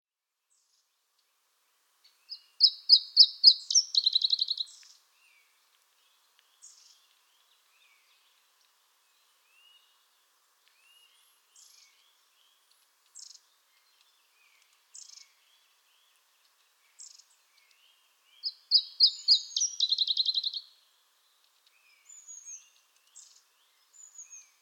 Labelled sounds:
Iberian Chiffchaff (Phylloscopus ibericus)
- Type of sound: song
- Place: Déhès Woods (near Le Haillan), Gironde, Nouvelle-Aquitaine, France
- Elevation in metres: 20
- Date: 2021-03-27 12:30